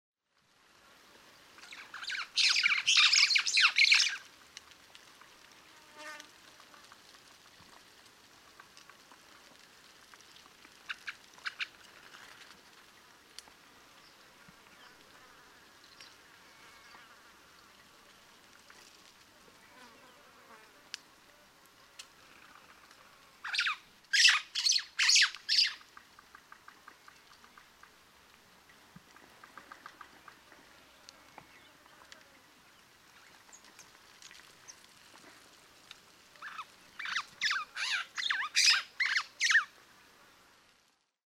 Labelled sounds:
White-browed Sparrow-Weaver (Plocepasser mahali)
- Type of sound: call
- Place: Awash National Park, Ethiopia
- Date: 2015-12-06 7:00